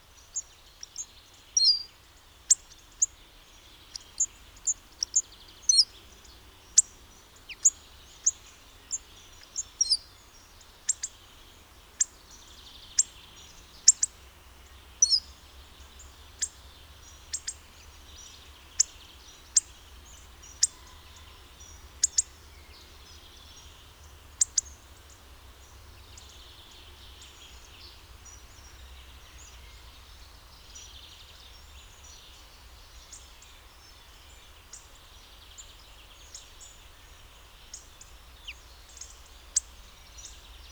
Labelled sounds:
Hawfinch (Coccothraustes coccothraustes)
- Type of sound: song